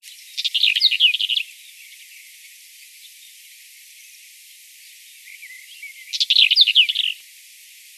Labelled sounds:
Western Black-eared Wheatear (Oenanthe hispanica)
- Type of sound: song
- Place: La Palme, Aude, Languedoc-Roussillon, France
- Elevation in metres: 30
- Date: 2014-05-01 10:30